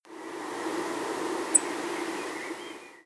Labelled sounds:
Song Thrush (Turdus philomelos)
- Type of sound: call, flight call
- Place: Tychy Hetmańska (near Tychy), Tychy, śląskie, Poland
- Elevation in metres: 260
- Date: 2019-03-21 05:00
- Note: City area, nocturnal recording, high pass filter 1200 Hz, ZOOM H1